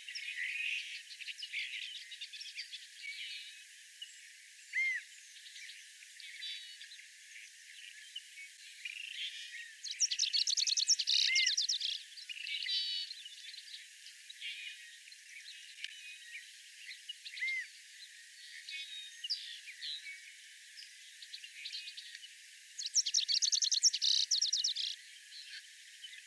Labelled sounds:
Rufous-crowned Sparrow (Aimophila ruficeps)
- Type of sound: song